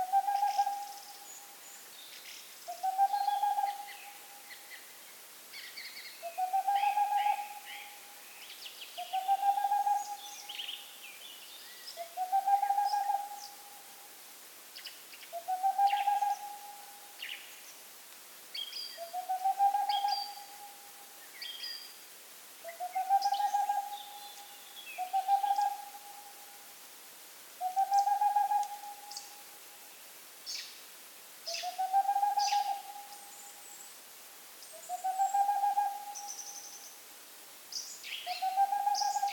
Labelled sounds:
Boreal Owl (Aegolius funereus)
- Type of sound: song